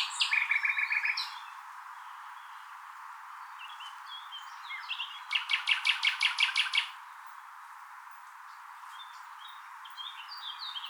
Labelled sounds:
Common Nightingale (Luscinia megarhynchos)
- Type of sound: song